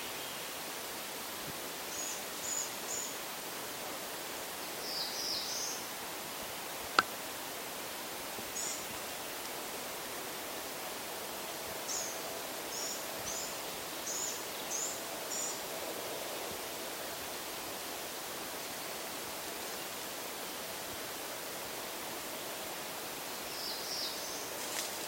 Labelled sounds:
Black-throated Blue Warbler (Setophaga caerulescens)
- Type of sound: song